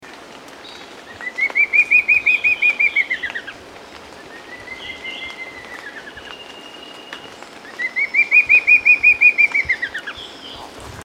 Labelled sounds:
Spot-breasted Antvireo (Dysithamnus stictothorax)
- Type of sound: song
- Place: Caraguatatuba, Caraguatatuba, São Paulo, Brazil
- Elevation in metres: 40
- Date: 2020-06-16 08:00